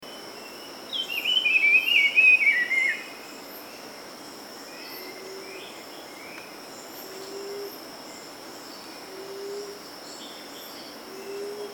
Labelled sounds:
Flame-templed Babbler (Dasycrotapha speciosa)
- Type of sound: song
- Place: Negros; Mt. Canlaon, Philippines
- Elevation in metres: 900
- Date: 2010-04-30